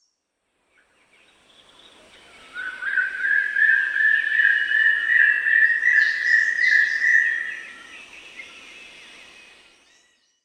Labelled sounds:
Large Hawk-Cuckoo (Hierococcyx sparverioides)
- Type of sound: song
- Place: Doi Pha Hom Pok National Park (near Pong Nam Ron), Fang District, Chiang Mai, Thailand
- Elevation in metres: 1600
- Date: 2016-03-03 08:30